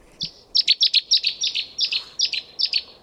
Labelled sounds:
Cetti's Warbler (Cettia cetti)
- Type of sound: song
- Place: ميسور, Province de Boulemane, Fès-Meknès, Morocco
- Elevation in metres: 850
- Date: 2019-01-04 09:00